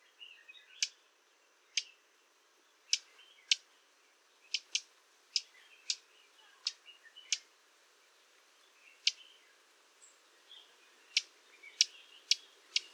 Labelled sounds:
Dusky Warbler (Phylloscopus fuscatus)
- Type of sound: call
- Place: Pak Sha O, Sai Kung District, New Territories, Hong Kong, China
- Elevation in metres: 70
- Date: 2020-12-26 10:00
- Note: Village area. 10dB NR, 12dB HP 800Hz